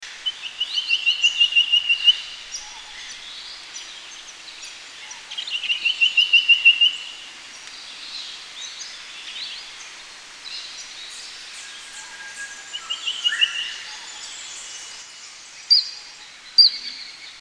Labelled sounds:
White-throated Treecreeper (Cormobates leucophaea)
- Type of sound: song
- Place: Gulpa Island State Forest, NSW, Australia
- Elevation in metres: 100
- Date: 2015-10-14 10:20